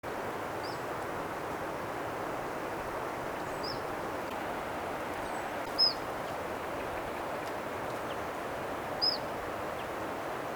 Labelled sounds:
Mountain Chiffchaff (Phylloscopus sindianus)
- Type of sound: call
- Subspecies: lorenzii
- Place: Elbrusskiy rayon, Kabardino-Balkarskaya Republits, Russian Federation
- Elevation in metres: 900
- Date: 2016-10-11 07:00